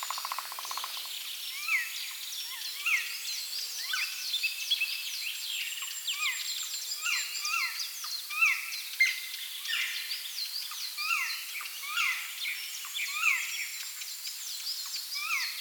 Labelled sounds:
Black Woodpecker (Dryocopus martius)